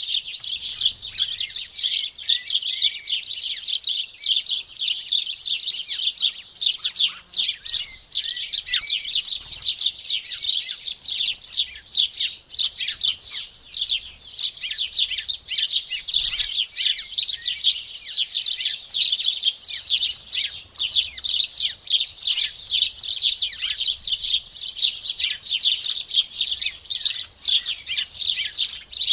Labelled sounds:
House Sparrow (Passer domesticus)